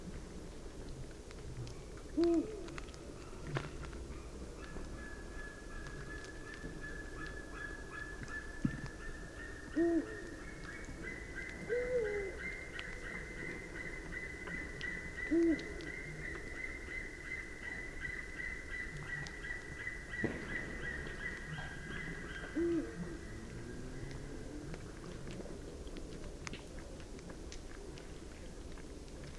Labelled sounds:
Eurasian Eagle-Owl (Bubo bubo)
- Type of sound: call, song
- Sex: female, male
- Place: Västervik, Kalmar län, Sweden
- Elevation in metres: 10
- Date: 2016-03-01 17:30
- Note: The male start calling. In the background a white-tailed eagle joins in. After a few seconds also the call from the female eagle-owl is heard (higher frequency sound). Background noice is caused by the ice on the nearby lake due to decreasing temperature (-2 degress C)